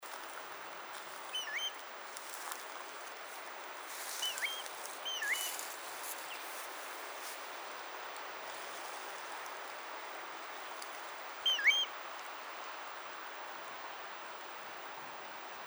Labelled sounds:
Bristle-thighed Curlew (Numenius tahitiensis)
- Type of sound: call
- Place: Kahuku, Honolulu County, Hawaii, United States
- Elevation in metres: 0
- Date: 2014-04-05 02:30